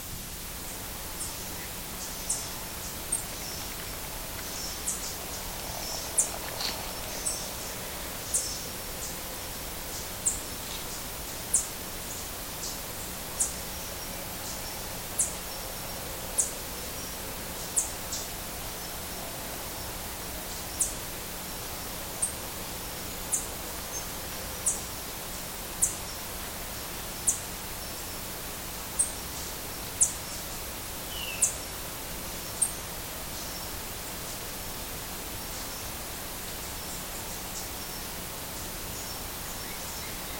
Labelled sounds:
Buff-tailed Coronet (Boissonneaua flavescens)
- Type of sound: call, song
- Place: Sonsón, Antioquia, Vereda San Francisco, Cerro de las Palomas, Páramo de Sonsón, Colombia
- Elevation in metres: 2800
- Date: 2010-01-06 07:30
- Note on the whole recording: Ref: OHM067B 0103. Un individuo en robledal en estrato medio, canto en vuelo y llamados emitidos mintras libaba savia en corteza de roble. Distancia de 10 m al microfono